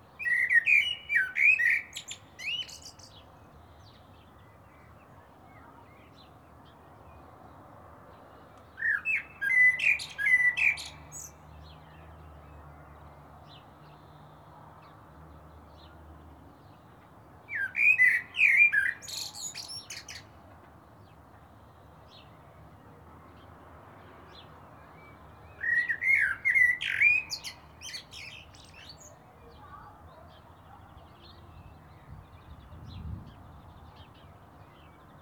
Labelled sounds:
Common Blackbird (Turdus merula)
- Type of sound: song